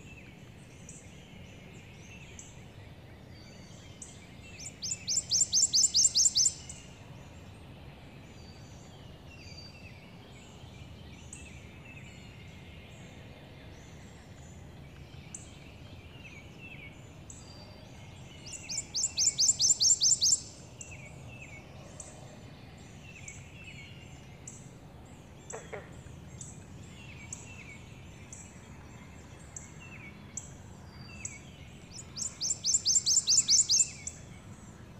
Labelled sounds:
Prothonotary Warbler (Protonotaria citrea)
- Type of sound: song